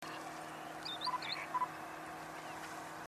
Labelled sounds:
Green Sandpiper (Tringa ochropus)
- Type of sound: flight call
- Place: Quinta da Rocha, Portimão, Faro, Portugal
- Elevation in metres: 10
- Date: 2019-08-22 07:55